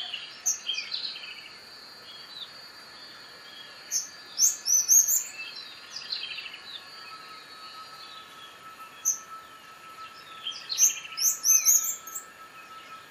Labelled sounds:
Crowned Slaty Flycatcher (Griseotyrannus aurantioatrocristatus)
- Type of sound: song